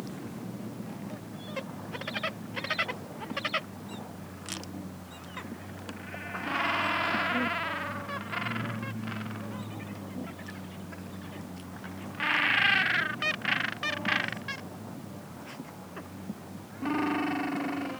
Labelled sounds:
Gentoo Penguin (Pygoscelis papua)
- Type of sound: begging call, call, song
- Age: adult, nestling
- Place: Antarctica
- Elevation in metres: 0
- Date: 2024-02-18 15:30
- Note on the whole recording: juvenile chirps, begging, adult calls, and sounds of nest adjustment (moving rocks)